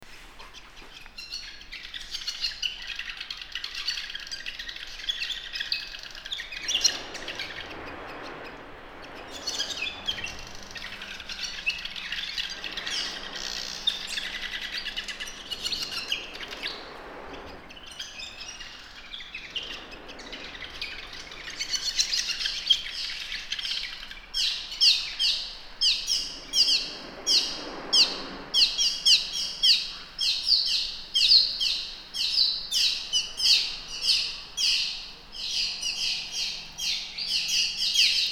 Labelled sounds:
Cave Swallow (Petrochelidon fulva)
- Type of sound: call, song
- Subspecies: cavicola
- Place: Miami, Miami-Dade County, Florida, United States
- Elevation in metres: 0
- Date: 2012-05-20 08:00
- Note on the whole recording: natural vocalizations; calls and song from a colony of about 50 birds nesting under a bridge over a canal. Some background noise from cars passing over the bridge